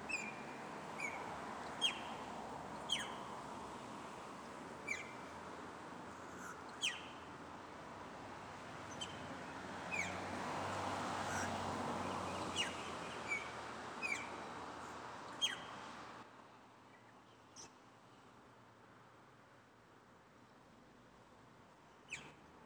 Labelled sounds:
Australasian Figbird (Sphecotheres vieilloti)
- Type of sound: song